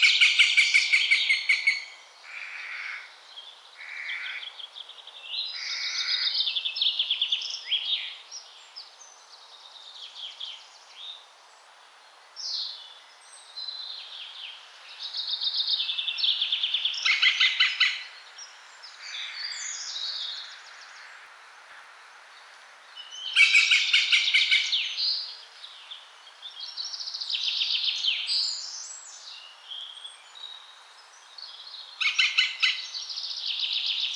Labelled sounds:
European Green Woodpecker (Picus viridis)
- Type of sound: alarm call